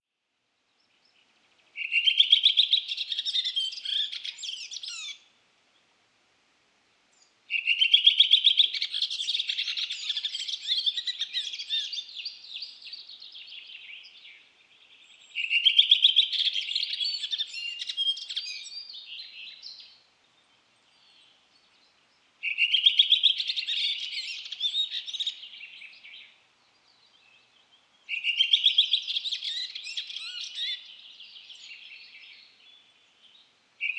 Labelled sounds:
Redwing (Turdus iliacus)
- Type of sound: song
- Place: Vindeln, Vindeln Municipality, Västerbottens län, Sweden
- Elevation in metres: 170
- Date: 2021-05-24 17:00